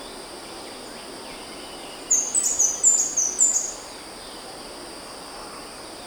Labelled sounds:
Blue-cheeked Flowerpecker (Dicaeum maugei)
- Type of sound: song
- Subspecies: maugei
- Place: Mt Taur, ROmang Island, Maluku Barat Daya, Maluku, Indonesia
- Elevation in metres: 400
- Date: 2010-10-17 09:00
- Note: Single song